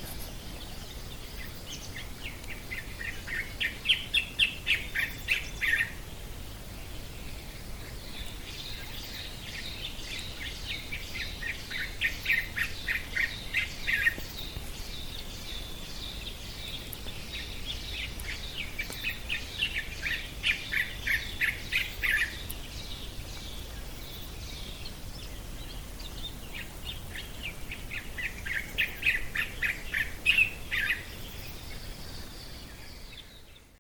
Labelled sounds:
Yellow-whiskered Greenbul (Eurillas latirostris)
- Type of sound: song